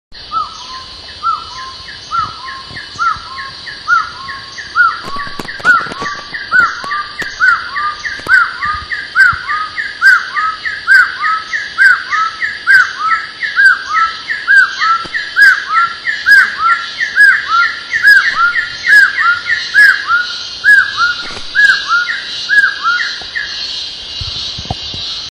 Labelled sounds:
Hainan Partridge (Arborophila ardens)
- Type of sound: song
- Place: Jianfengling Nature Reserve, Hainan Island, China
- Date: 2013-06-06